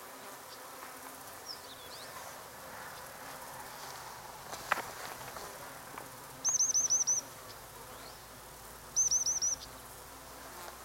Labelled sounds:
Robin Accentor (Prunella rubeculoides)
- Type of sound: call